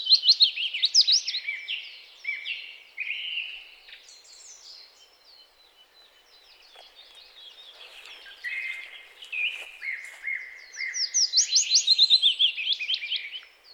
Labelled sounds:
Willow Warbler (Phylloscopus trochilus)
- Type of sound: song